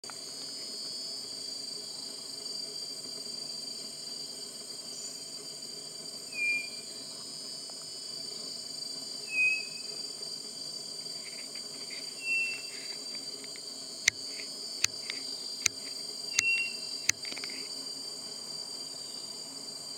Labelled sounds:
Maroon-breasted Philentoma (Philentoma velata)
- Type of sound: song
- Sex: male
- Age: adult
- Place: Mersing (near Kahang), Johor, Malaysia
- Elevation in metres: 260
- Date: 2019-08-26 11:45
- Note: The clicking sound is camera's command dial, I am adjusting the exposure